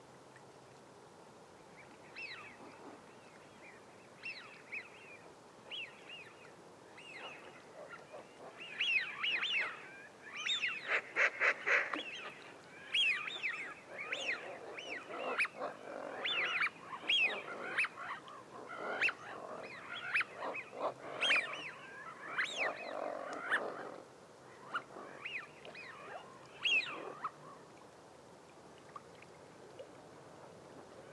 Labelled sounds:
Eurasian Wigeon (Mareca penelope)
- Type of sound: call
- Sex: female, male
- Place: Barleycove, County Cork, Ireland
- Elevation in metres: 0
- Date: 2022-12-16 08:00